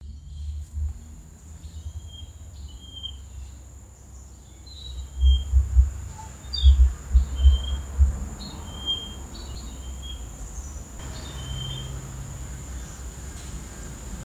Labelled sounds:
Dark-necked Tailorbird (Orthotomus atrogularis)
- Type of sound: song
- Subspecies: atrogularis
- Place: Stapok area of Batu Kawa, Bahagian Kuching, Sarawak, Malaysia
- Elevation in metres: 20
- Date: 2018-10-11 07:19
- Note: Bird (not sure whether alone or groups) calling from dense undergrowth. Recording itself was amplified and a bit filtered. At time the weather was a bit overcast, hence the white-breasted waterhens calling loudly